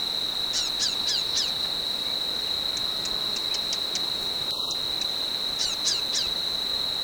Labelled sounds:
Variable Sunbird (Cinnyris venustus)